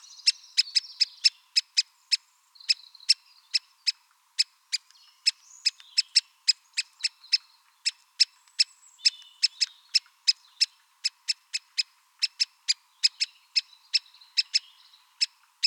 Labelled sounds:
Lesser Spotted Woodpecker (Dryobates minor)
- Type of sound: call